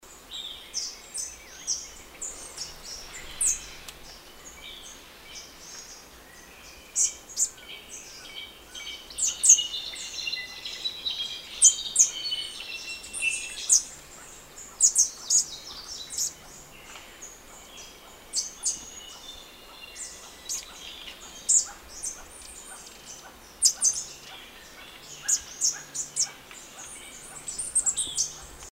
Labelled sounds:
Golden-browed Warbler (Basileuterus belli)
- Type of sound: call
- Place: Los Tarrales, Guatemala
- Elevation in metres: 1200
- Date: 2013-03-08 06:30
- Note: A group of three + birds moving through low understory. At about 2100m up the side of Volcan Atitlan